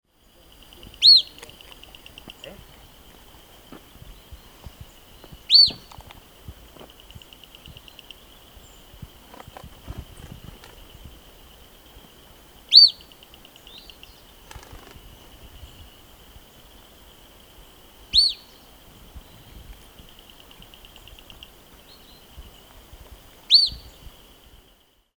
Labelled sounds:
Sierran Elaenia (Elaenia pallatangae)
- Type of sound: call?
- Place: Wayqecha, Manu Road, Cusco, Peru
- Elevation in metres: 2900
- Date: 2011-10-04 6:06
- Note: Secondary growth